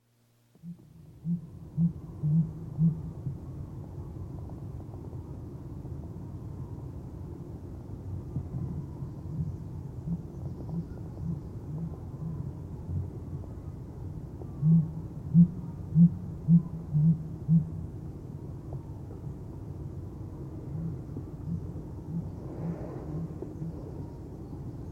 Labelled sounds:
Sooty Grouse (Dendragapus fuliginosus)
- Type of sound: call
- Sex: male
- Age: adult
- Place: West Vancouver, Metro Vancouver, British Columbia, Canada
- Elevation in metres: 70
- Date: 1989-04-23 08:30
- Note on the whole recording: /Users/peterward/Desktop/Two Sennheiser directional microphones with Marantz cassette recorder.pdf Bass roll off not used